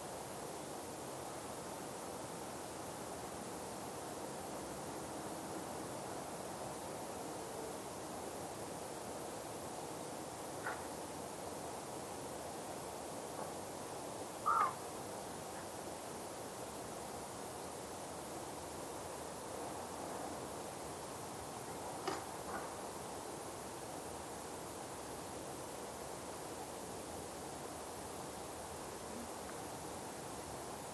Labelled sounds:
Eurasian Bittern (Botaurus stellaris)
- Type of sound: nocturnal flight call